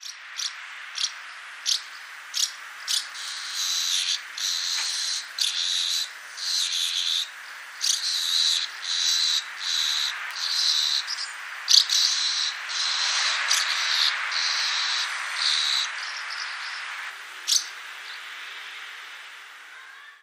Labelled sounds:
Common House Martin (Delichon urbicum)
- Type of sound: begging call, call
- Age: juvenile
- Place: Meckenbeuren, Germany
- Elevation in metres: 420
- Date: 2013-06-09 19:30